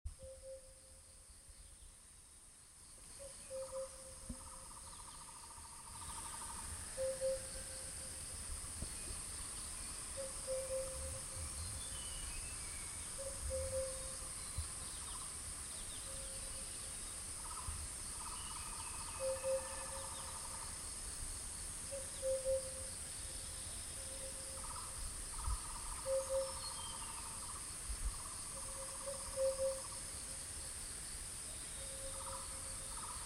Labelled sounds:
Sunda Cuckoo (Cuculus lepidus)
- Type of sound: song
- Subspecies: lepidus
- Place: Baturiti, Kabupaten Tabanan, Bali, Indonesia
- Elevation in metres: 1300
- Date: 2017-03-21 10:30
- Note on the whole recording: 2 birds answering each other ; one above me in the top of a tall tree. Long song sequences